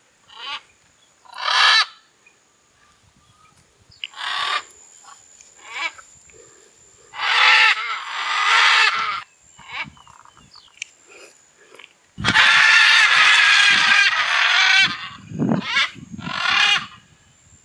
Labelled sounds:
Blue-and-yellow Macaw (Ara ararauna)
- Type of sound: alarm call
- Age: adult
- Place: Taquaral de Goiás, Taquaral de Goiás, Goiás, Brazil
- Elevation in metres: 750
- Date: 2022-01-27 12:08